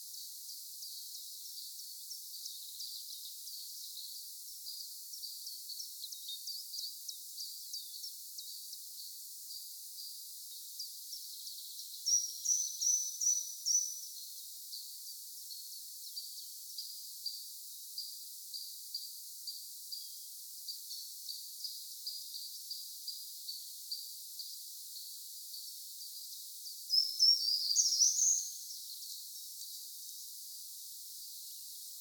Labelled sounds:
Short-toed Treecreeper (Certhia brachydactyla)